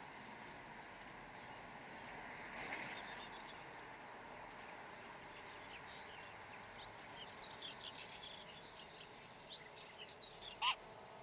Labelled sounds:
Red-backed Shrike (Lanius collurio)